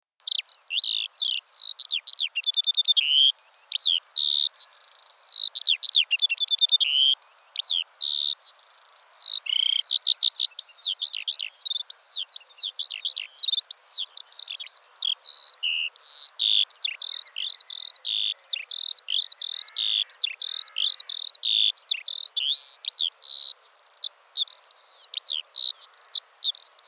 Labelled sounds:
Eurasian Skylark (Alauda arvensis)
- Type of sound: song
- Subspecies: arvensis
- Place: Mondeville, Essonne, Île-de-France, France
- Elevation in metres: 110
- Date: 2004-07-22 09:30